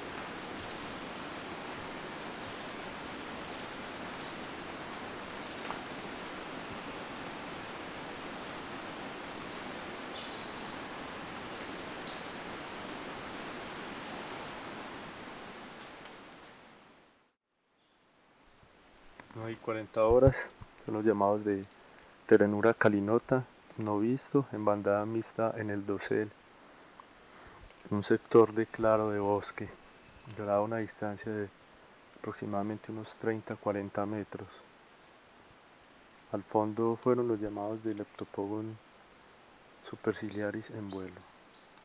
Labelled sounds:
Rufous-rumped Antwren (Euchrepomis callinota)
- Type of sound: song